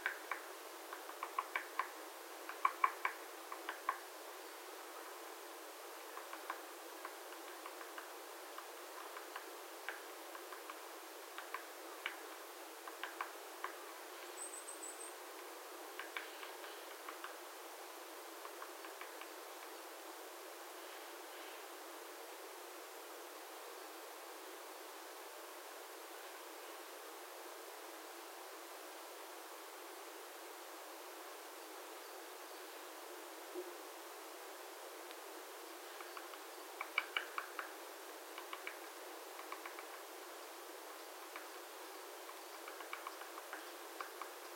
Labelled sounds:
Great Spotted Woodpecker (Dendrocopos major)
- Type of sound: drumming